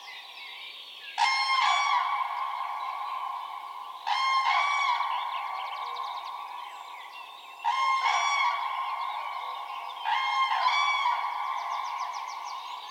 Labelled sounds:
Common Crane (Grus grus)
- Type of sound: song